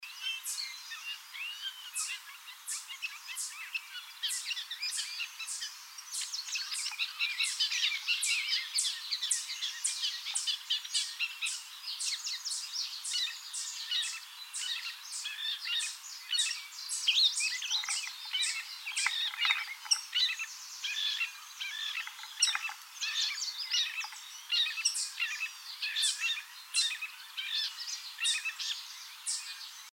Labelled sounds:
Grey Catbird (Dumetella carolinensis)
- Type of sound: song
- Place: Cranberry Lake Park, Oakland County, Michigan, United States
- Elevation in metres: 300
- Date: 2016-05-12 09:00